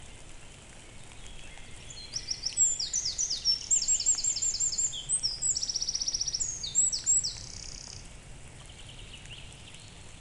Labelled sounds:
Eurasian Wren (Troglodytes troglodytes)
- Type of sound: Song A
- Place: Valmenera, Italy
- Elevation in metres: 1000
- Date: 2011-05-15